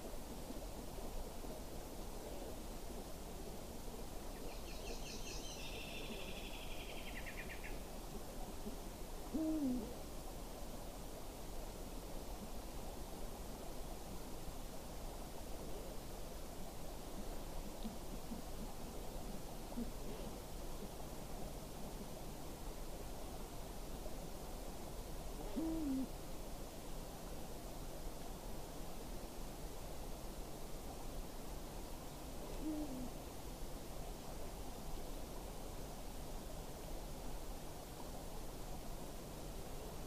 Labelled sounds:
Eurasian Eagle-Owl (Bubo bubo)